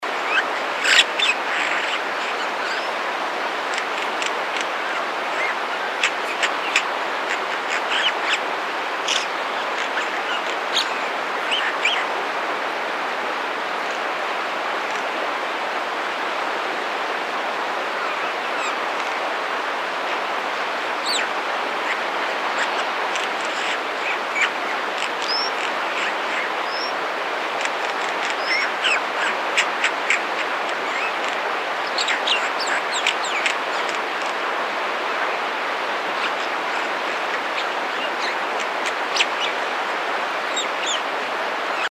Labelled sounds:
Common Myna (Acridotheres tristis)
- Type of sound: song
- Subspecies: tristis
- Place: Mo Chuu, Phunaka, Bhutan
- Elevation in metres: 1200
- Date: 2012-12-08 09:00
- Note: Bird sitting on a wood pile. Filtered for river noise in the background